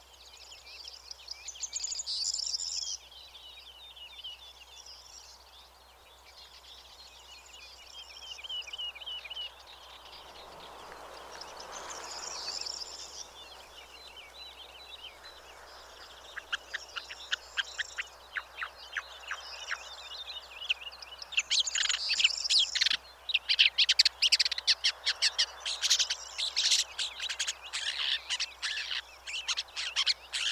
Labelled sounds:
Woodchat Shrike (Lanius senator)
- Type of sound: song